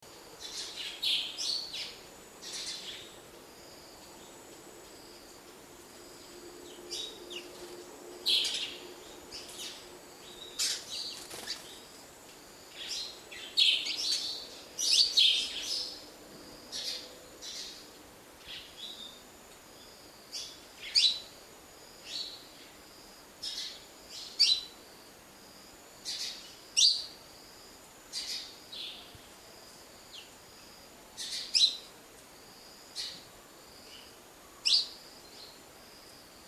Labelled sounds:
House Sparrow (Passer domesticus)
- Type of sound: song
- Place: hrs Mozambique Caia, Sofala
- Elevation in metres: 30
- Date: 2012-04-25 06:55